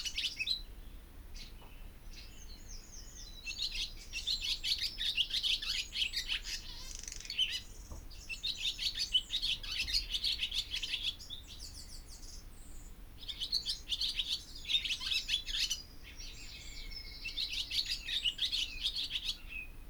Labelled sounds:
Barn Swallow (Hirundo rustica)
- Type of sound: song